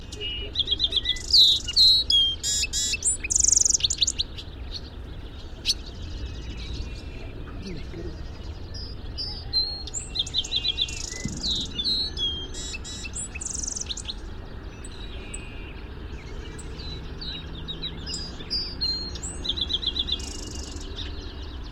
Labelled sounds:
Song Sparrow (Melospiza melodia)
- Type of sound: song
- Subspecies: mexicana
- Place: Ciénegas del Lerma, México, Mexico
- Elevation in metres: 2600
- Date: 2015-06-21 08:30